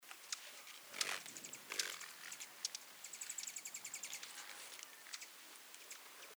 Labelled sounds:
Oasis Hummingbird (Rhodopis vesper)
- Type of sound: call
- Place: Lomas de Lachay, Lima, Peru
- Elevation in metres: 150
- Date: 2013-12-12 08:30
- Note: Foraging calls from a bird of unspecified plumage in a blooming mass of Nicotinia near the entrance hut. Hundreds of hummingbirds of three species present here